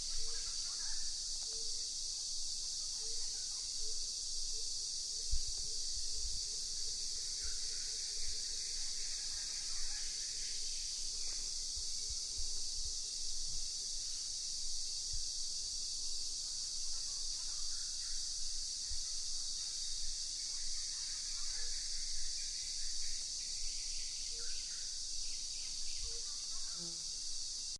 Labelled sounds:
Swamp Palm Bulbul (Thescelocichla leucopleura)
- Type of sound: song